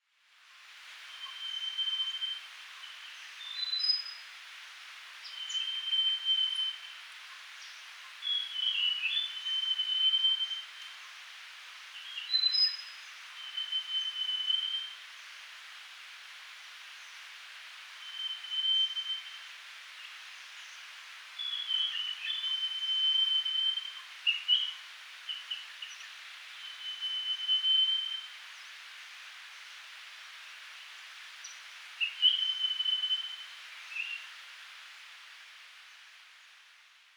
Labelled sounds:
Green Cochoa (Cochoa viridis)
- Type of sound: song
- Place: Nam Kat Yorla Pa (waterfall road), Oudomxay, Laos
- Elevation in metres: 800
- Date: 2021-03-08 08:45
- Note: Same bird as XC627949